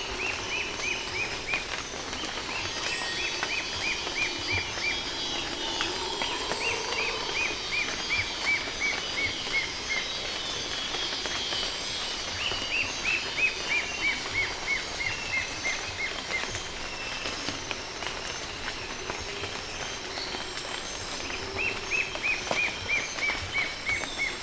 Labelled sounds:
White-flanked Antwren (Myrmotherula axillaris)